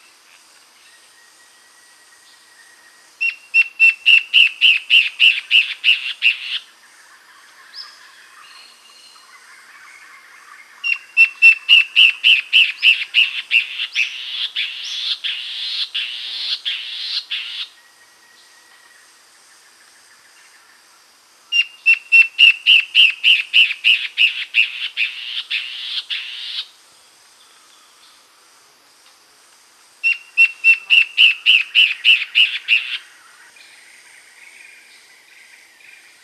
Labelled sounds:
Yellow-breasted Warbling Antbird (Hypocnemis subflava)